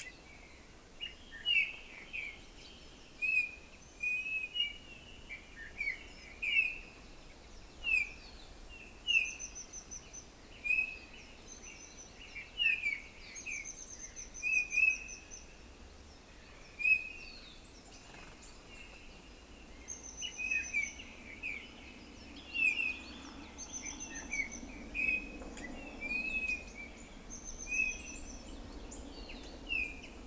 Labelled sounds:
Eurasian Bullfinch (Pyrrhula pyrrhula)